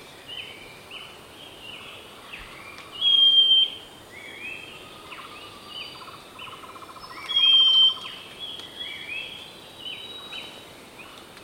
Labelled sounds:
Eyebrowed Wren-Babbler (Napothera epilepidota)